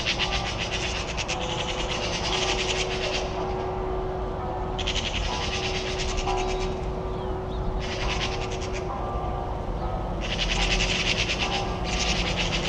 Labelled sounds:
Eurasian Magpie (Pica pica)
- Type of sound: call